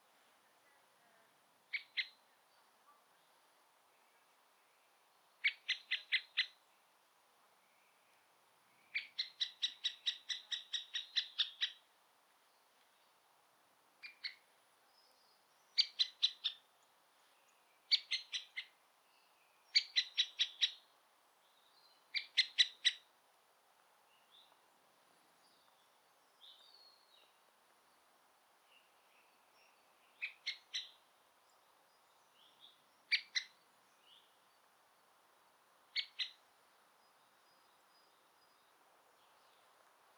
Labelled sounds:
Middle Spotted Woodpecker (Dendrocoptes medius)
- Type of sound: alarm call
- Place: Doetinchem, Doetinchem, Gelderland, Netherlands
- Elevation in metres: 30
- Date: 2018-03-24 11:24